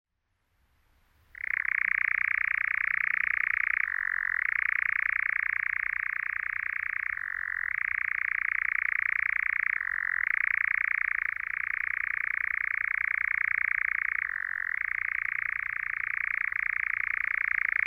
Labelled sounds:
European Nightjar (Caprimulgus europaeus)
- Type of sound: song
- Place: Puska, Adazu poligons, Latvia
- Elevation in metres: 10
- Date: 2008-06-14 00:30